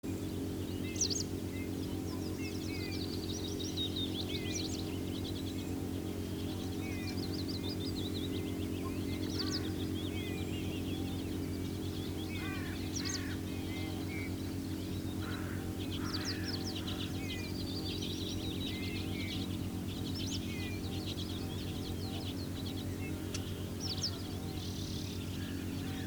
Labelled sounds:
Eurasian Bullfinch (Pyrrhula pyrrhula)
- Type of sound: call, song
- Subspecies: pyrrhula
- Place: Zapolyarnyy rayon, Nenetskiy, Russian Federation
- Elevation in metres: 0
- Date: 2017-06-22 23:00